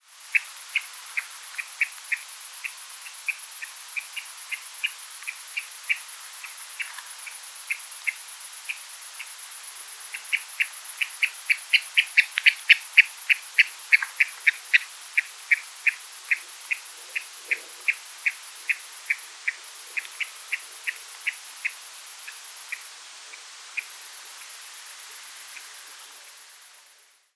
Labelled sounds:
European Nightjar (Caprimulgus europaeus)
- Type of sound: call, flight call
- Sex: female
- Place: Loenen, Apeldoorn, Gelderland, Netherlands
- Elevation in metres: 50
- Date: 2019-07-31 21:50